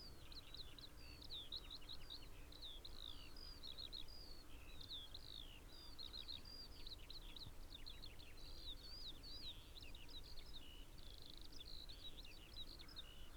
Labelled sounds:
Eurasian Skylark (Alauda arvensis)
- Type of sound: song